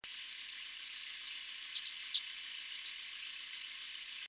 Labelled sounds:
Common Redpoll (Acanthis flammea)
- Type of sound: flight call
- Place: Warszawa (near Warsaw), Warszawa, Masovian Voivodeship, Poland
- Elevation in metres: 70
- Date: 2013-11-06 11:00
- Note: Recorded with use of build in computer sound card Realtec HD